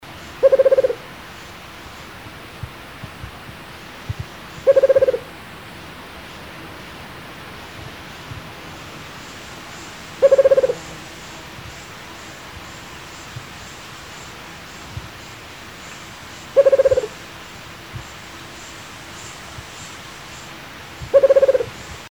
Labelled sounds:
Rufous-capped Motmot (Baryphthengus ruficapillus)
- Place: Tapira, Minas Gerais State, Brazil
- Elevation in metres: 960
- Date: 2007-03-07 10:00